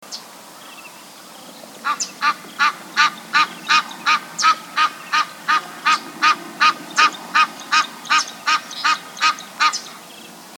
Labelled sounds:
Egyptian Goose (Alopochen aegyptiaca)
- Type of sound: call
- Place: Benfontijn Gamereserve, Lejweleputswa, Free State, South Africa
- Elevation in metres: 1200
- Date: 2013-01-18